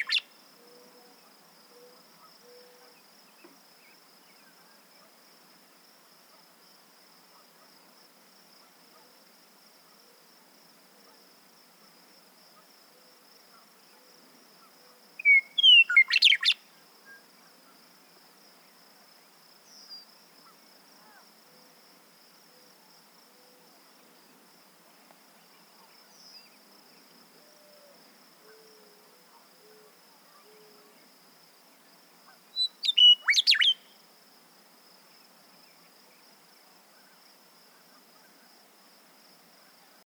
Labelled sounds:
Western Meadowlark (Sturnella neglecta)
- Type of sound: song